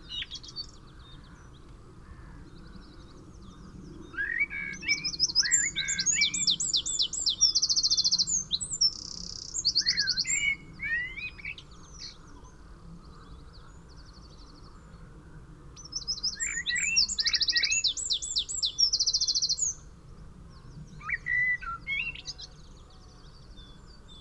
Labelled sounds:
Common Blackbird (Turdus merula)
- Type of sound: song